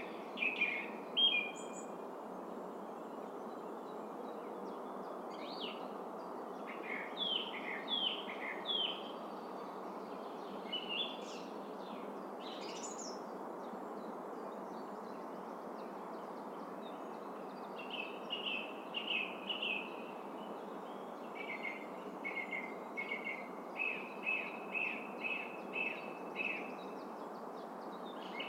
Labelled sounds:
Song Thrush (Turdus philomelos)
- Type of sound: song